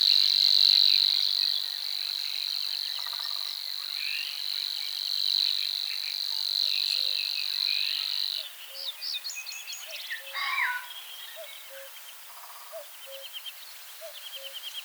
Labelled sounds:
Savi's Warbler (Locustella luscinioides)
- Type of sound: song